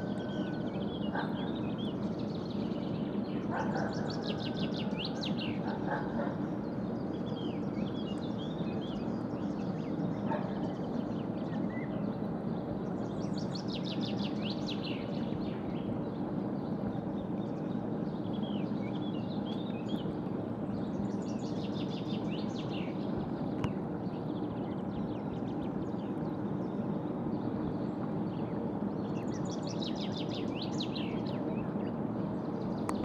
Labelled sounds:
Common Chaffinch (Fringilla coelebs)
- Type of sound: song